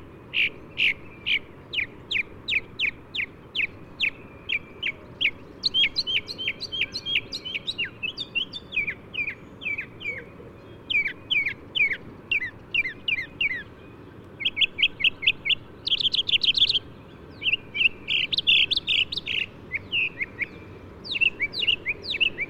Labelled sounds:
Northern Mockingbird (Mimus polyglottos)